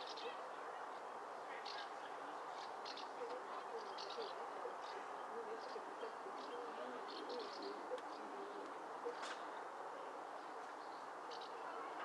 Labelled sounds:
Common House Martin (Delichon urbicum)
- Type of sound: flight call